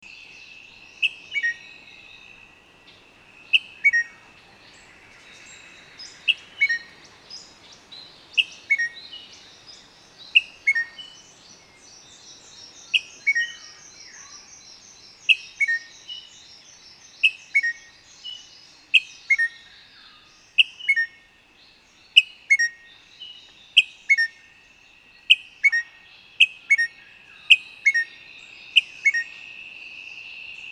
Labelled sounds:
Crimson Rosella (Platycercus elegans)
- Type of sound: call
- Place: O'Reilly's Rainforest Retreat, Lamington National Park, Queensland, Australia
- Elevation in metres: 900
- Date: 2016-01-05 05:50
- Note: calls from an adult bird perched high in a tall tree near the feeding area by the lodge